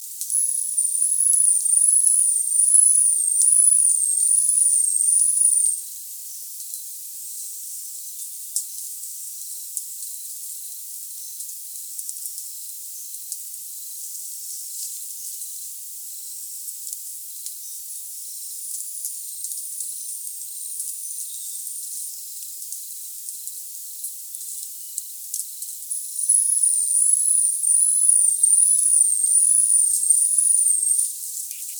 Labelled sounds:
Olive-striped Flycatcher (Mionectes olivaceus)
- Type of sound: song
- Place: Tapanti Wildlife Refuge, Costa Rica
- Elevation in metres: 1250
- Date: 2012-03-11 10:50
- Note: Not actually seen. At least 3 birds in exploded lek